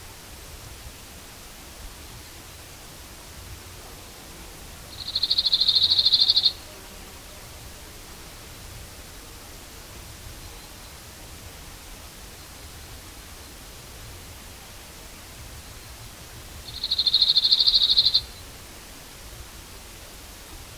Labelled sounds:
Cirl Bunting (Emberiza cirlus)
- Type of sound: song